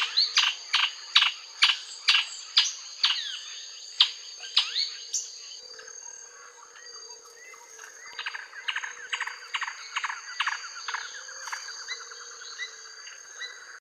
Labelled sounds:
Plain Softtail (Thripophaga fusciceps)